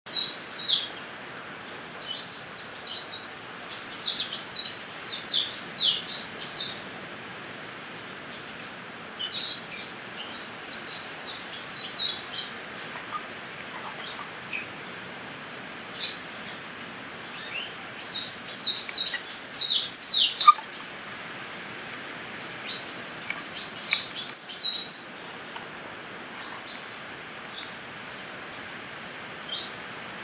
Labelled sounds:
Palm Tanager (Thraupis palmarum)
- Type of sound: song
- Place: Santa Cruz Cabrália, Santa Cruz Cabrália, Bahia, Brazil
- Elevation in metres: 10
- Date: 2017-07-27 06:31